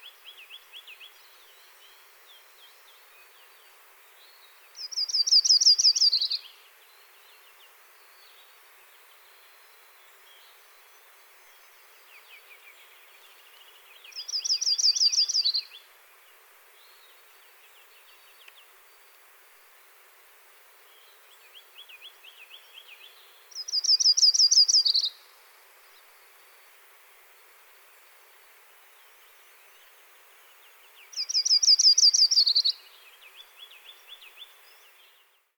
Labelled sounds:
Myrtle Warbler (Setophaga coronata)
- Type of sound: song